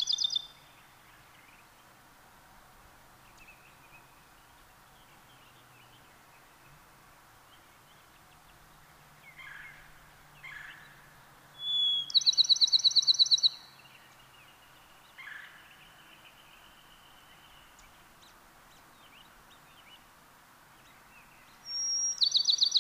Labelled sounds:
Bachman's Sparrow (Peucaea aestivalis)
- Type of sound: song